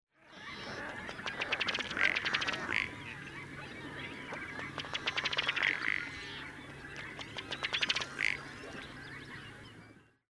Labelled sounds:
Ruddy Duck (Oxyura jamaicensis)
- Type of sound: call
- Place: Benton Lake NWR, Great Falls, Montana, United States
- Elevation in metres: 1100
- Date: 2011-05-31 09:46